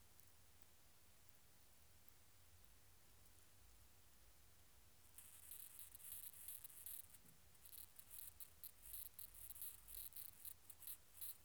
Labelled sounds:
Stripe-winged Grasshopper (Stenobothrus lineatus)
- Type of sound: courtship song